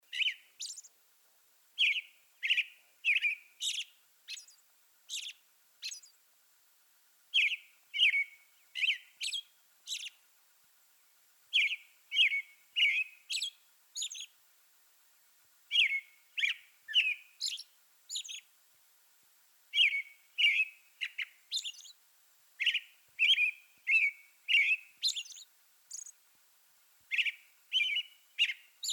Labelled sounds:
American Robin (Turdus migratorius)
- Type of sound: song
- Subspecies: propinquus
- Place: Telescope Peak, Panamint Mtns., Death Valley N.P., Inyo, California, United States
- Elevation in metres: 2500
- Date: 1995-05-20
- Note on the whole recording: singing at "dawn"; 2nd recording of this individual (with XC351861)